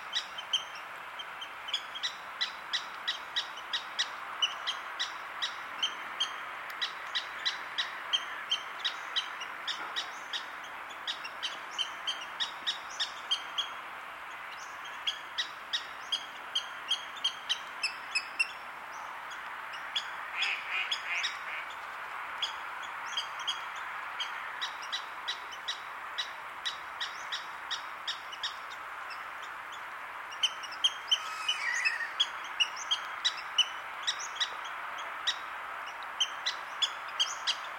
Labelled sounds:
Water Rail (Rallus aquaticus)
- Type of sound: call